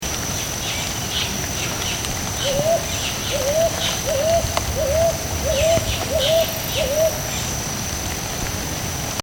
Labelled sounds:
Geelvink Fruit Dove (Ptilinopus speciosus)
- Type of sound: song
- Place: Sansundi, Biak, Papua, Indonesia
- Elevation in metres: 240
- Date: 1997-01-15 09:08